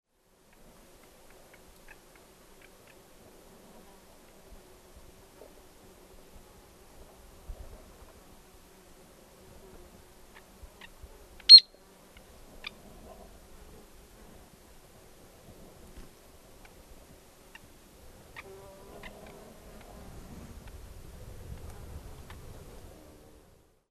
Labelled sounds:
Crag Chilia (Ochetorhynchus melanurus)
- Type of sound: chatter/alarm
- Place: EL Estero del Plomo, Chile
- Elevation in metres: 1950
- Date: 2007-10-07 09:00